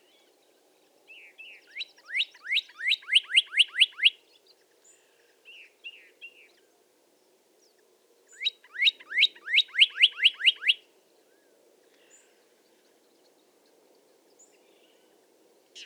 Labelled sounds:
Pyrrhuloxia (Cardinalis sinuatus)
- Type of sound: song